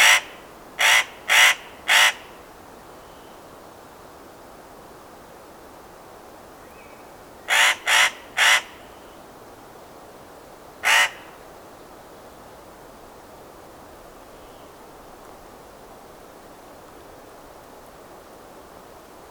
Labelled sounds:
Spotted Nutcracker (Nucifraga caryocatactes)